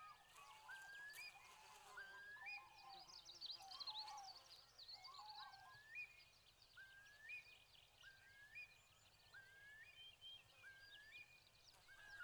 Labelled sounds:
Eurasian Curlew (Numenius arquata)